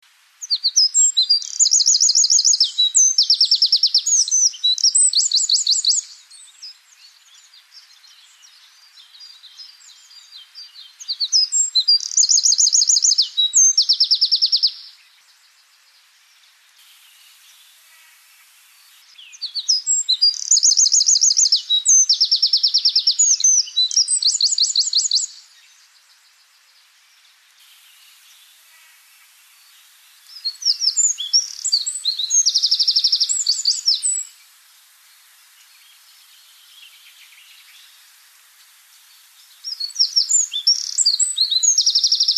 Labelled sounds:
Eurasian Wren (Troglodytes troglodytes)
- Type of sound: song
- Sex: male
- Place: Laarne, East Flanders, Flemish Region, Belgium
- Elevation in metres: 10
- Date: 2006-04-15 10:00
- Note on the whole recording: Locatie: Kalkendorp, woongebied met tuinen